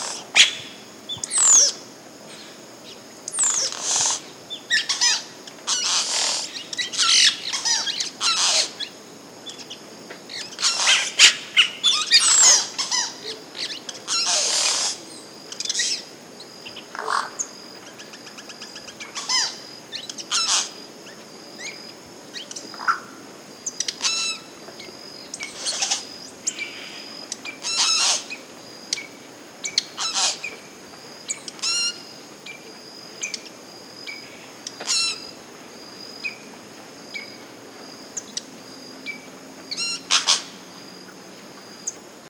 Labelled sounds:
Yellow-rumped Cacique (Cacicus cela)